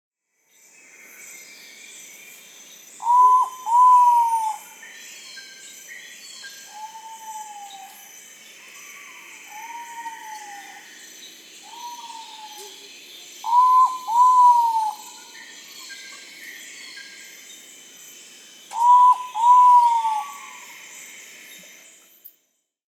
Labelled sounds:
Ivory-breasted Pitta (Pitta maxima)
- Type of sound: song
- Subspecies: maxima
- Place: Weda, Central Halmahera, North Maluku, Indonesia
- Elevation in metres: 80
- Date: 2019-09-01 07:30